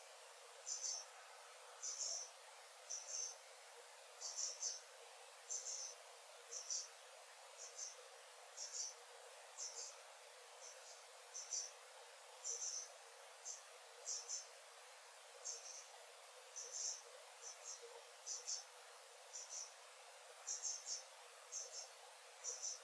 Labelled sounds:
Eurasian Wren (Troglodytes troglodytes)
- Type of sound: call